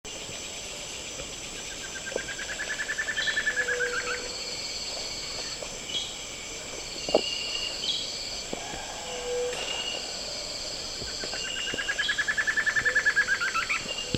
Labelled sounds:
Amazonian Antshrike (Thamnophilus amazonicus)
- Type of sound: song
- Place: Bosque Camino Chagra II / Comunidad Guacamayo - Araracuara / Solano, Caqueta, Colombia
- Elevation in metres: 130
- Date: 2022-02-19 06:30